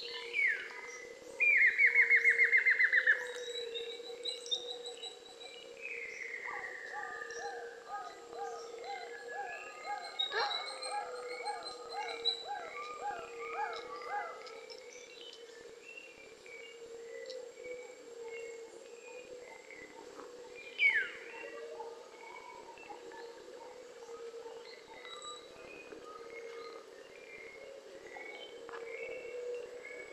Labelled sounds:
Black-tailed Trogon (Trogon melanurus)
- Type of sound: song